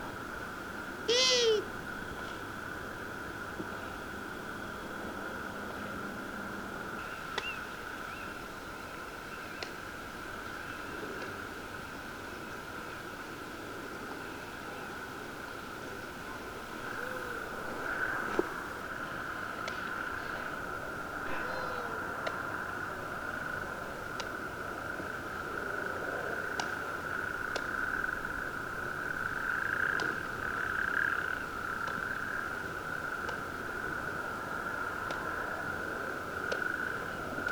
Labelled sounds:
Long-eared Owl (Asio otus)